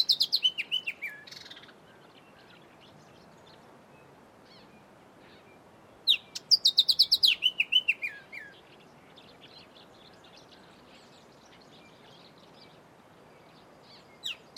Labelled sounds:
Chestnut-vented Warbler (Curruca subcoerulea)
- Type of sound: song